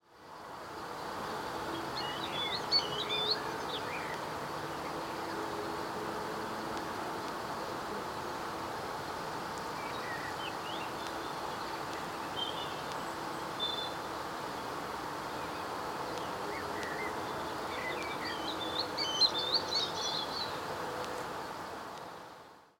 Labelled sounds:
Green Sandpiper (Tringa ochropus)
- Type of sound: call, flight call, nocturnal flight call, song
- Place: Arrondissement Halle-Vilvoorde (near Linkebeek), Vlaams-Brabant, Vlaams Gewest, Belgium
- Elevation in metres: 40
- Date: 2023-04-18 05:00
- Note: Song bit during nocmig. You can hear it flying from south-west to north-east in this stereo recording. High pass filter (1500Hz, 6dB) Gain: +15.0dB